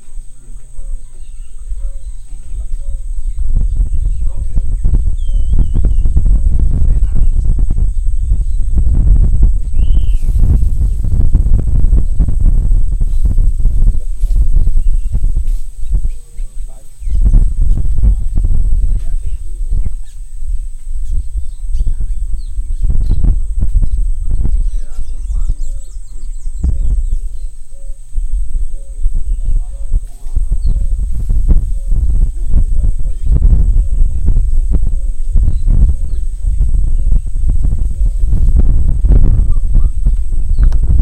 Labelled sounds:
Cinnamon Becard (Pachyramphus cinnamomeus)
- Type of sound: song